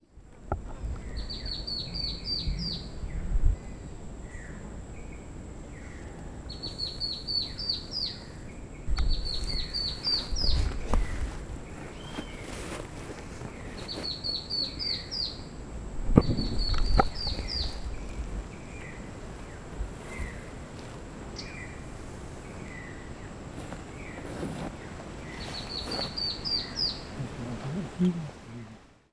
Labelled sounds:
Black-throated Antbird (Myrmophylax atrothorax)
- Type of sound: song
- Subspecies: atrothorax
- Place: Zanderij, Airport area, Suriname
- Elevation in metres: 20
- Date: 2023-02-17 11:00